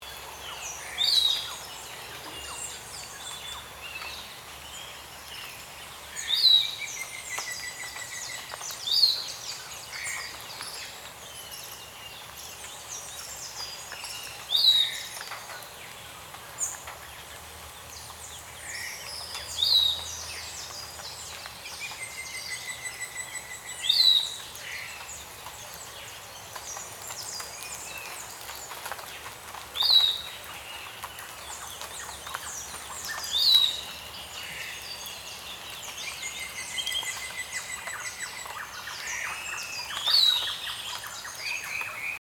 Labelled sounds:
Piratic Flycatcher (Legatus leucophaius)
- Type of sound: call
- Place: Los Colores Ecoparque, Puerto Triunfo, Antioquia, Colombia
- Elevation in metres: 400
- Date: 2023-08-12 06:00
- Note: Calling near dawn, about 10m away on forest edge